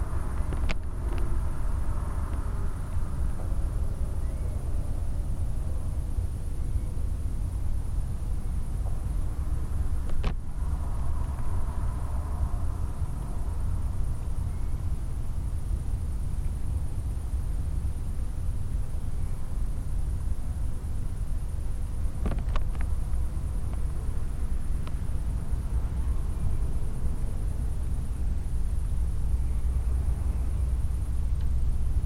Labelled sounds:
Eurasian Curlew (Numenius arquata)
- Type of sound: nocturnal flight call